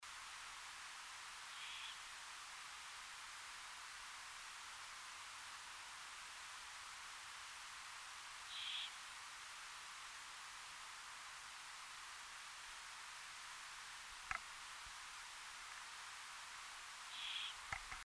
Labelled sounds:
American Barn Owl (Tyto furcata)
- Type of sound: call
- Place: Oceano Campground, Pismo State Beach, California, United States
- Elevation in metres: 0
- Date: 2016-08-24 05:00
- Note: Heard at sun rise, I think it's a Barn Owl but need confirmation. Editing: High-pass filter, cutoff frequency 1kHz, some amplification. Equipment: Olympus WS-822 digital recorder with Audio-technica ATR 6550 shotgun